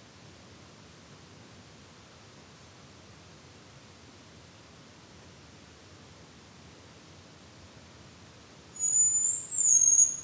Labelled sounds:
Hazel Grouse (Tetrastes bonasia)
- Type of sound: song